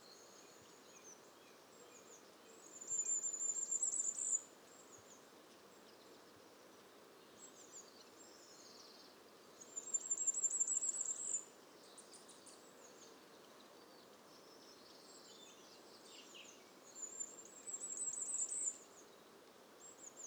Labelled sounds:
Common Firecrest (Regulus ignicapilla)
- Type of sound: song